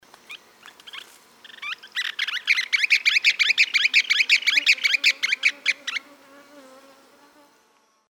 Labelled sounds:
Yellow Tyrannulet (Capsiempis flaveola)
- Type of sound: duet, song
- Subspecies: flaveola
- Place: Boa Nova, BA - wet forest, Brazil
- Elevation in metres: 825
- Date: 2001-11-08 08:55
- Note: Pair foraging on outside of bushy bamboo. After playback